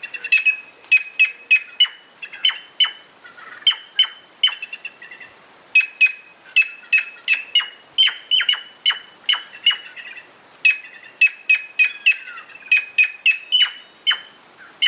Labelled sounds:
White-naped Jay (Cyanocorax cyanopogon)